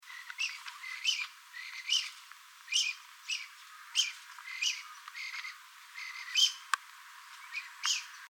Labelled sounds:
Rufous Babbler (Argya subrufa)
- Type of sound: call
- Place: Mhadei Wildlife Sanctuary (near Surla), North Goa, Goa, India
- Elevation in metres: 750
- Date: 2015-01-14 10:00